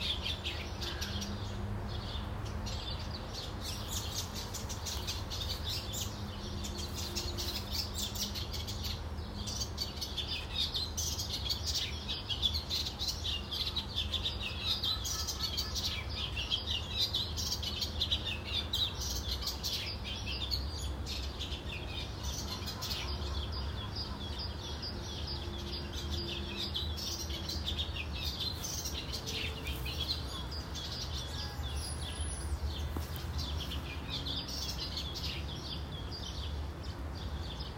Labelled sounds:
Eastern Olivaceous Warbler (Iduna pallida)
- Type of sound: song